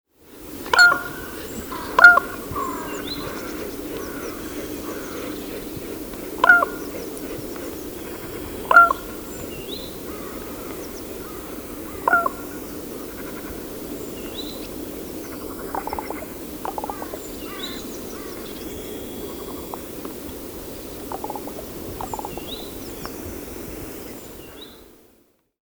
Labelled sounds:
Northern Raven (Corvus corax)
- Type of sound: Guttural sound, flight call
- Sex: male
- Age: adult
- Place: Helgøya, Ringsaker, Hedmark, Norway
- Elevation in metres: 280
- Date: 2021-01-24 10:43